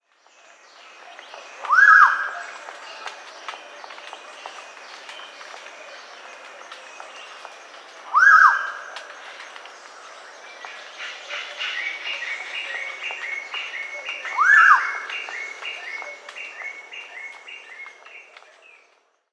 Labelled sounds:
Asian Koel (Eudynamys scolopaceus)
- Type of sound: song
- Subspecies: mindanensis
- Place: Irawan Eco Park, Puerto Princesa, Palawan, MIMAROPA, Philippines
- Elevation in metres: 80
- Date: 2024-03-19 07:27